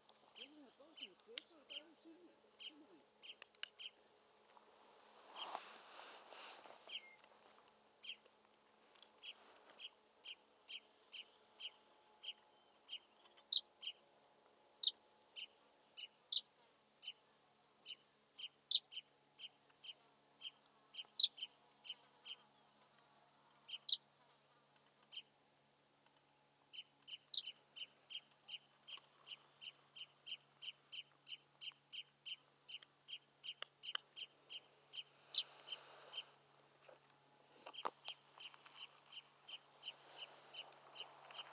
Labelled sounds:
Snow Bunting (Plectrophenax nivalis)